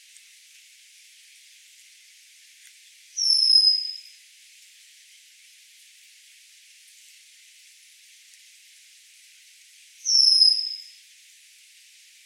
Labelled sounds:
Malayan Whistling Thrush (Myophonus robinsoni)
- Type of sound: call